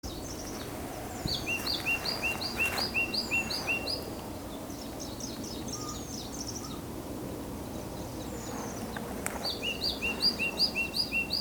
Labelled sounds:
Great Tit (Parus major)
- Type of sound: song
- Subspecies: bokharensis
- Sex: male
- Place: Shieli District, Kyzylorda Province, Kazakhstan
- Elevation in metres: 140
- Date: 2014-05-02 06:30